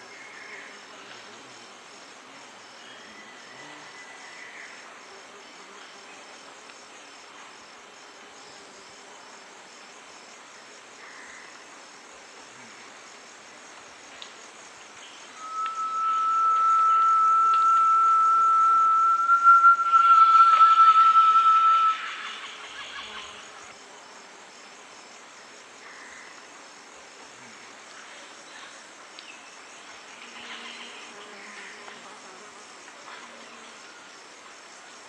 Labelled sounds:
Brazilian Tinamou (Crypturellus strigulosus)
- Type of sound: song